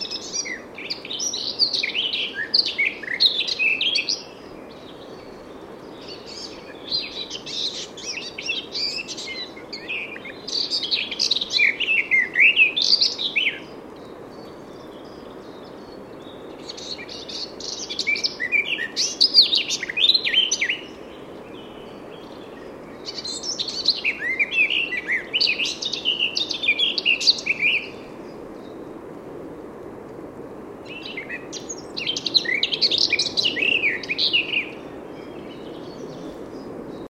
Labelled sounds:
Garden Warbler (Sylvia borin)
- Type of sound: song